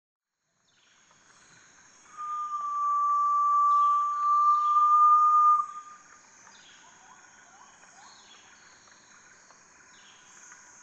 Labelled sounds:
Black-crowned Pitta (Erythropitta ussheri)